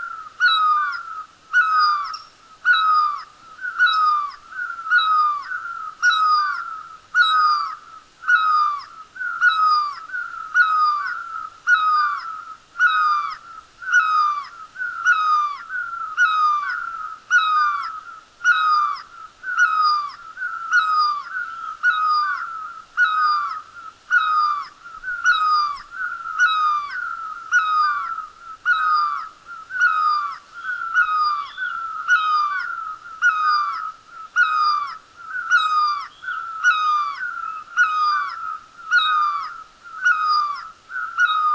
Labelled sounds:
Great Barbet (Psilopogon virens)
- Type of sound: song